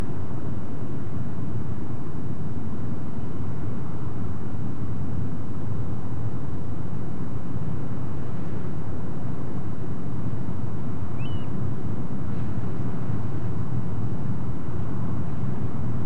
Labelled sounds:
European Golden Plover (Pluvialis apricaria)
- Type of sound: nocturnal flight call
- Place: Tory Island, County Donegal, County Donegal, Ireland
- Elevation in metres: 10
- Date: 2021-10-18 02:30